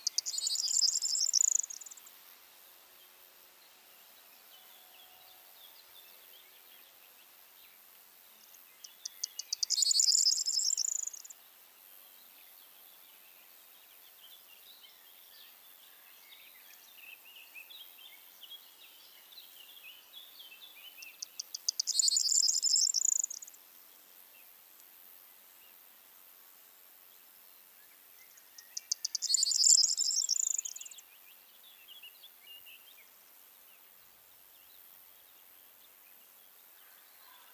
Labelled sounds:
Corn Bunting (Emberiza calandra)
- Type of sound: song